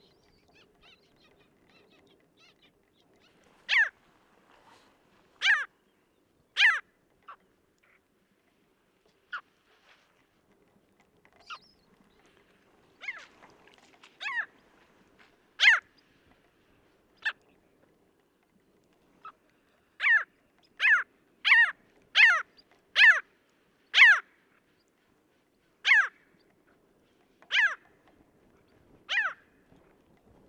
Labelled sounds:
Parasitic Jaeger (Stercorarius parasiticus)
- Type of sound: call